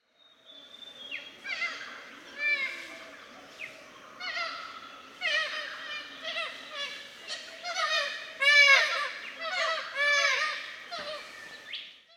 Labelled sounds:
Little Corella (Cacatua sanguinea)
- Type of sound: flight call
- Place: Middle Point, Northern Territory, Australia
- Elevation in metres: 0
- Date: 2012-10-25 08:00